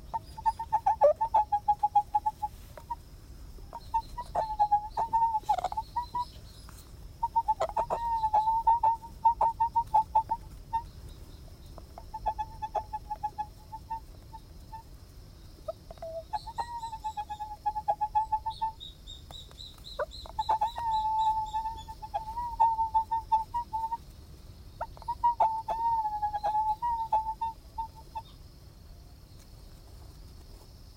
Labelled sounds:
White-necked Petrel (Pterodroma cervicalis)
- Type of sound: call